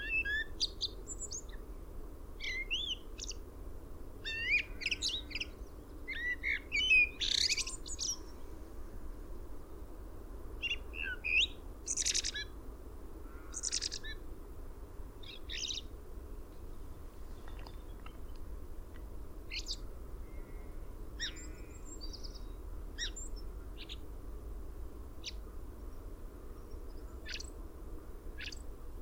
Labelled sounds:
Common Blackbird (Turdus merula)